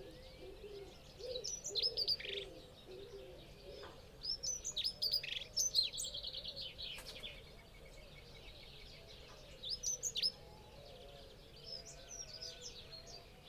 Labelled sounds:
Dunnock (Prunella modularis)
- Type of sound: song